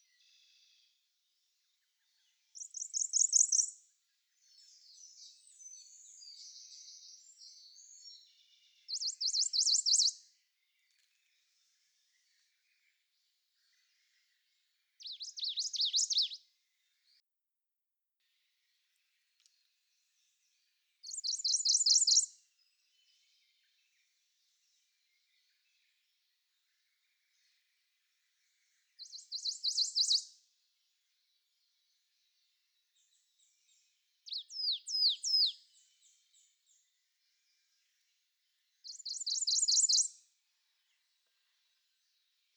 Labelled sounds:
Ijima's Leaf Warbler (Phylloscopus ijimae)
- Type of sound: song